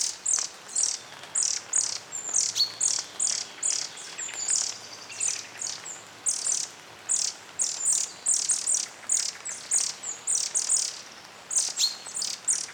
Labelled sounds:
Long-tailed Tit (Aegithalos caudatus)
- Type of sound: call